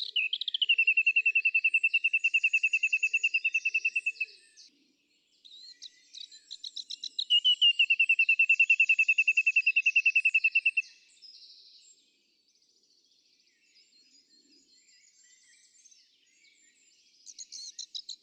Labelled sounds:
Eurasian Blackcap (Sylvia atricapilla)